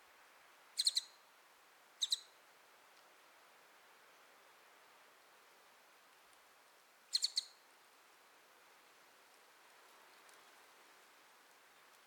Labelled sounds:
Scimitar-billed Woodcreeper (Drymornis bridgesii)